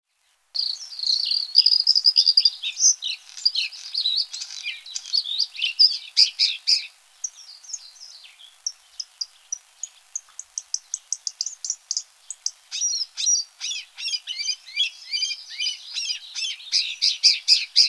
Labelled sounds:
Bluethroat (Luscinia svecica)
- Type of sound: song
- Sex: male
- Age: adult
- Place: Hornborgasjön, Västra Götaland, Sweden
- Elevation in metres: 120
- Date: 1967-05-15 00:00